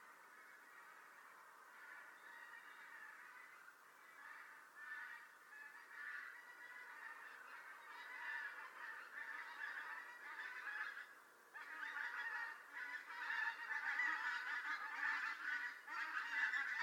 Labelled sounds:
Pink-footed Goose (Anser brachyrhynchus)
- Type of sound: nocturnal flight call
- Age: adult
- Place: Great Britain (near Kintore), Aberdeenshire, Scotland, United Kingdom
- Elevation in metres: 60
- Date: 2020-11-22 23:02
- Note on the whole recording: Part of overnight recording. High pass filter 1000Hz 6db roll off. Tascam DR-40X recorder with parabolic microphone. Birds flying from feeding grounds to roost. Section of 4 minute flypast